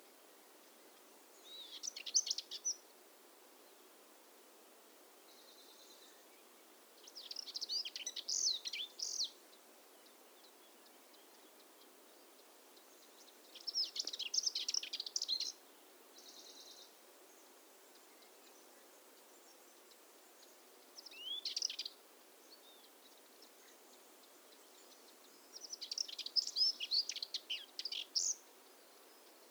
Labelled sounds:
Eastern Subalpine Warbler (Curruca cantillans)
- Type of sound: song
- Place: Rougon, France
- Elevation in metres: 1000
- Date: 2023-06-24 10:00